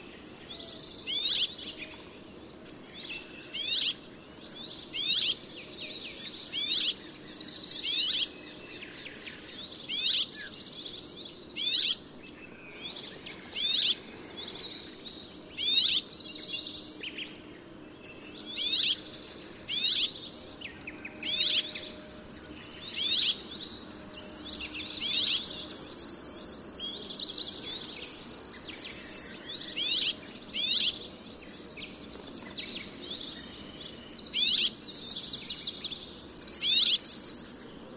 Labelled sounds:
Rock Sparrow (Petronia petronia)
- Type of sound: song